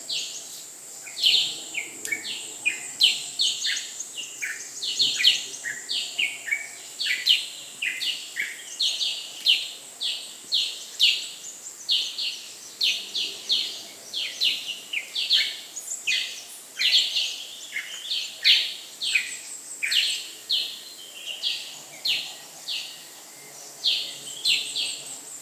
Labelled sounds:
Black-headed Bulbul (Brachypodius melanocephalos)
- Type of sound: call
- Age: adult
- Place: Ton Teng Waterfall Trail, Sri Phang Nga National Park, Thailand
- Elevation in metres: 70
- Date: 2024-03-06 07:00